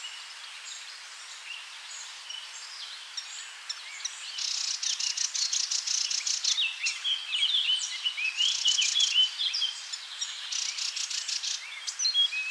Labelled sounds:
Icterine Warbler (Hippolais icterina)